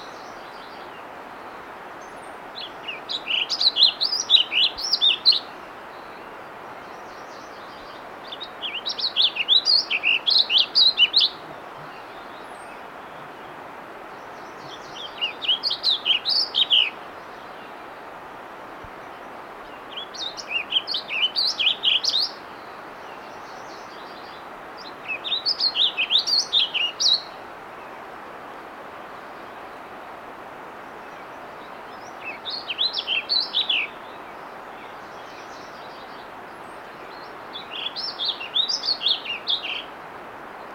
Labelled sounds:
Warbling Vireo (Vireo gilvus)
- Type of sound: song